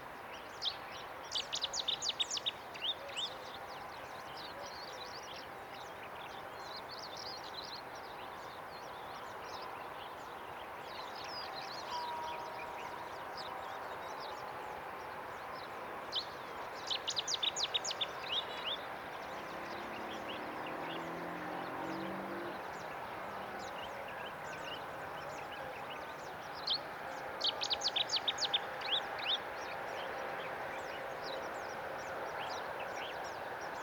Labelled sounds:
Cetti's Warbler (Cettia cetti)
- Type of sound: song